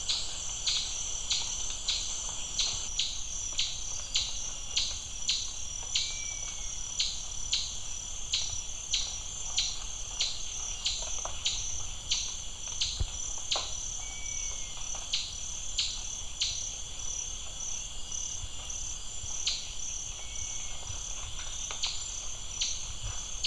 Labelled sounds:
Fiery Topaz (Topaza pyra)
- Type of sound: song